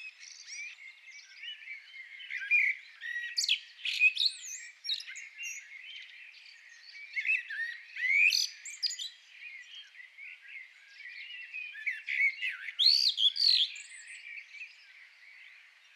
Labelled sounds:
Common Blackbird (Turdus merula)